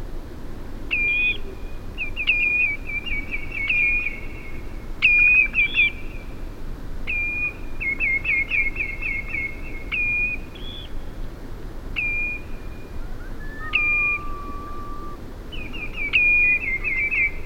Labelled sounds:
Common Greenshank (Tringa nebularia)
- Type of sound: call